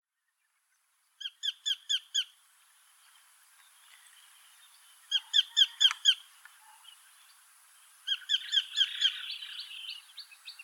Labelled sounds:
Collared Kingfisher (Todiramphus chloris)
- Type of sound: call
- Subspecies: humii
- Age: adult
- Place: Klang (near Kapar), Selangor, Malaysia
- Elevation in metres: 0
- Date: 2024-04-14 09:00